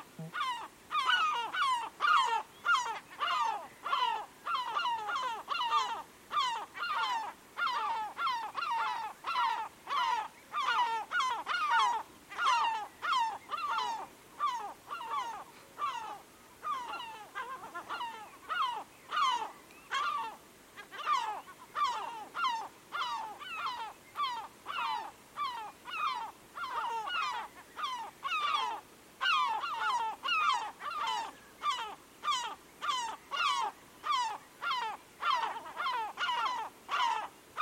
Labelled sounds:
European Herring Gull (Larus argentatus)
- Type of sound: call